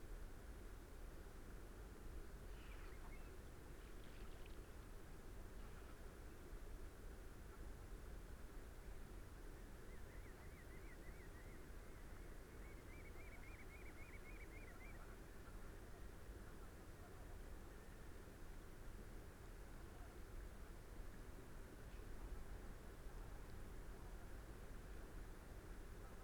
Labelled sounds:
Greylag Goose (Anser anser)